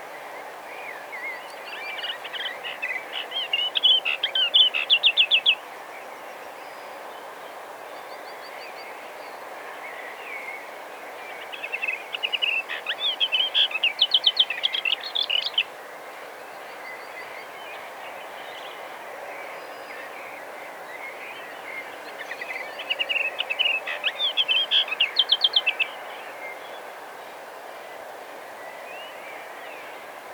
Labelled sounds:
Booted Warbler (Iduna caligata)
- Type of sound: song